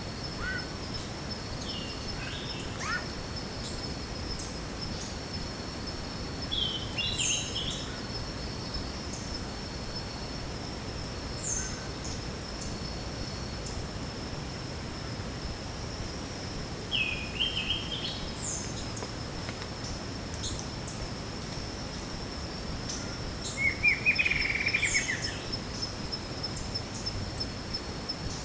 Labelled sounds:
Rufous-margined Antwren (Herpsilochmus rufimarginatus)
- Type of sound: song